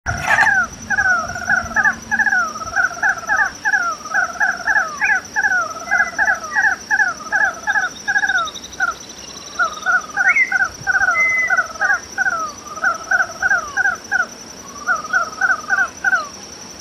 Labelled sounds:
Ash-throated Crake (Mustelirallus albicollis)
- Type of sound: song
- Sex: female, male
- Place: Piscicultura - Goiânia, Goiânia, Goiás, Brazil
- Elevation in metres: 700
- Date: 2017-09-30 09:16